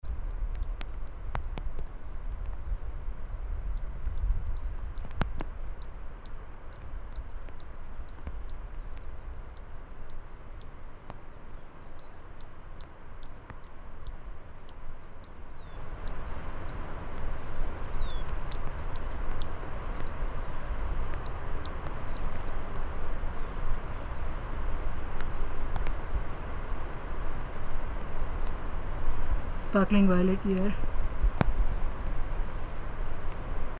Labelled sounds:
Sparkling Violetear (Colibri coruscans)
- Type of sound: call
- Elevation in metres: 3800
- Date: 2010-12-29 11:30
- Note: Bird was seen quite well. It was defending some flowering bushes along the hedgerow of a field. It sat on a particular perch very often and called